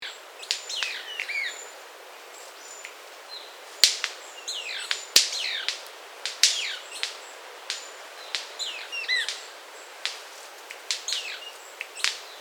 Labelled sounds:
Golden-collared Manakin (Manacus vitellinus)
- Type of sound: lekking
- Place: Pipeline Road, Colon, Panama
- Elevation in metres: 50
- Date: 2009-03-19 08:40